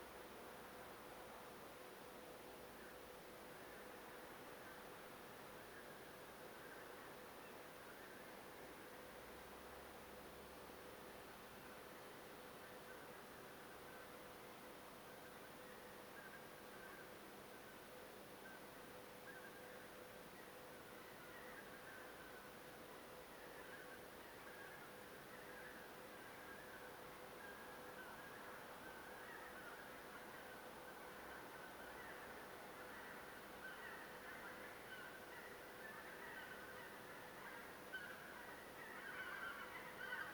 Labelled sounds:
Greater White-fronted Goose (Anser albifrons)
- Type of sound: flight call, nocturnal flight call
- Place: Wijk bij Duurstede, Utrecht, Netherlands
- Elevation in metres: 4
- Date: 2019-03-21 00:41